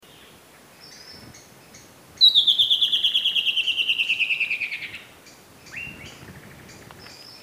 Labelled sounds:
White-bellied Antbird (Myrmeciza longipes)
- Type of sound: song
- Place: Karanambu Ranch, Guyana
- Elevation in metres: 90
- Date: 2014-01-24 07:00